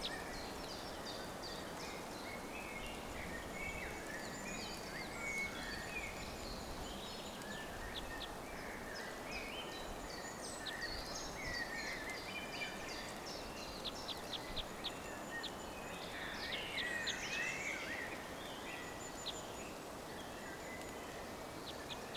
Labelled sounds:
Red Crossbill (Loxia curvirostra)
- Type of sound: call